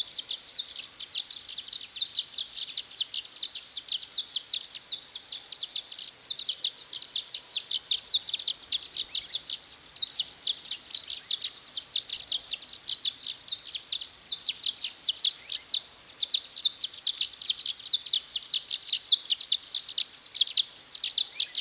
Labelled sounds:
Violet-green Swallow (Tachycineta thalassina)
- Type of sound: song